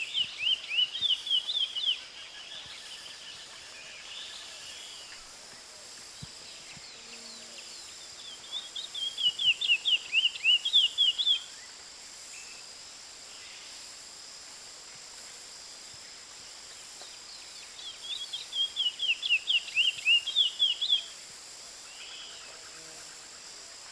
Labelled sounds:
Thick-billed Seed Finch (Sporophila funerea)
- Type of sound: song